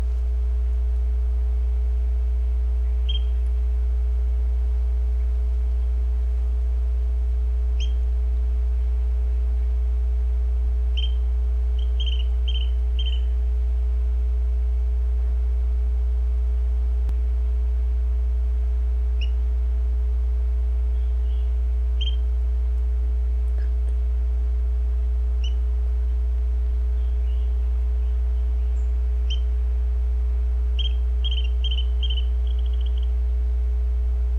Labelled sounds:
Hangnest Tody-Tyrant (Hemitriccus nidipendulus)
- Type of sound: call, song
- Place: Domingos Martins, Espírito Santo, Brazil
- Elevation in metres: 900
- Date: 2017-09-06 14:00